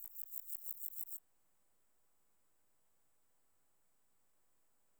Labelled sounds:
Meadow Grasshopper (Pseudochorthippus parallelus)
- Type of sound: calling song
- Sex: male
- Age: adult
- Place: Staverdense leemputten, 25VI2019, Netherlands
- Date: 2019-06-26 21:00
- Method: studio recording